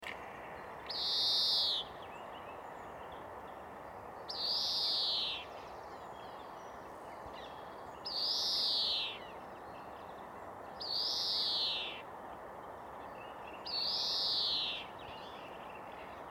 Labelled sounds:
European Greenfinch (Chloris chloris)
- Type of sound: song
- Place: Thorpe Park, o/s Thorpe Park (near Chertsey), Surrey, England, United Kingdom
- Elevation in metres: 20
- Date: 2014-03-14 07:00